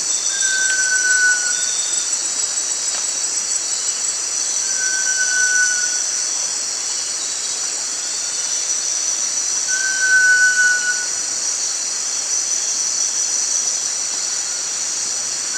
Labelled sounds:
Sunbittern (Eurypyga helias)
- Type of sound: song